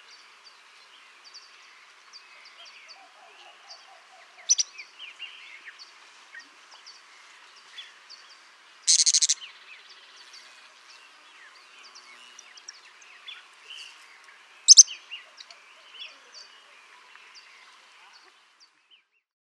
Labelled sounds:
Plain-mantled Tit-Spinetail (Leptasthenura aegithaloides)
- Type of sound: call